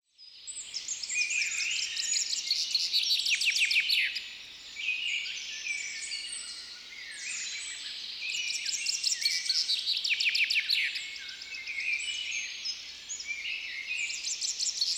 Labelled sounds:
Common Chaffinch (Fringilla coelebs)
- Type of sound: song
- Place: Osii, Irshavs'kyi district, Zakarpattia Oblast, Ukraine
- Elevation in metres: 950
- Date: 2023-05-02 05:45